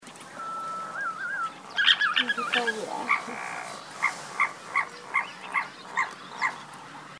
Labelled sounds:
African Green Pigeon (Treron calvus)
- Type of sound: song
- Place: Mjejane Private Game Reserve, Hectorspruit, Mpumalanga, South Africa
- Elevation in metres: 220
- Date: 2016-06-16 06:30
- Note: A single song phrase from a bird perched on a riverine fig tree. People talking softly in the background